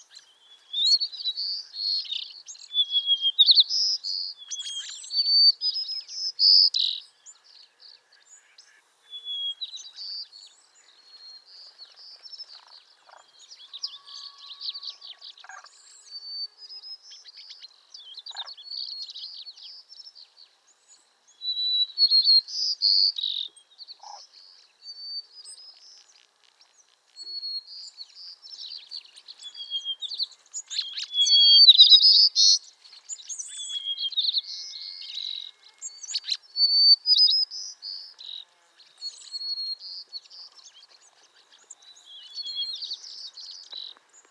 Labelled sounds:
White-crowned Sparrow (Zonotrichia leucophrys)